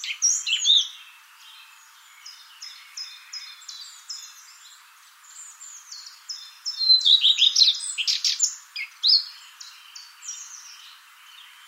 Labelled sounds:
Common Redstart (Phoenicurus phoenicurus)
- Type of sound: song